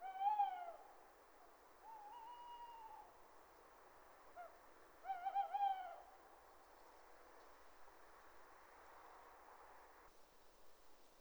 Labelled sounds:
Tawny Owl (Strix aluco)